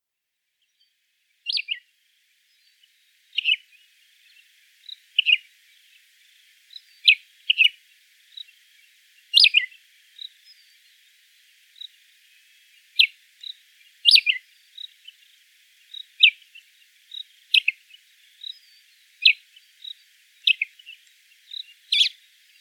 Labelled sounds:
Eastern Clapper Lark (Mirafra fasciolata)
- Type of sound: call
- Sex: male
- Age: adult
- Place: City of Matlosana, Southern DC, North West, South Africa
- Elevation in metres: 1400
- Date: 2020-01-11 06:00
- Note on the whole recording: Different call of bird sitting calling from fence in open grassland